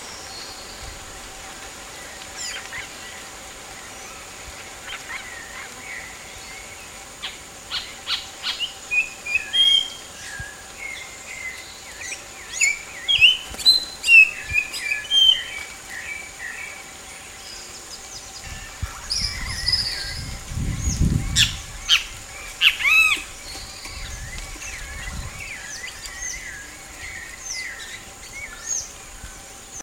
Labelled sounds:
Yellow Oriole (Icterus nigrogularis)
- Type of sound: song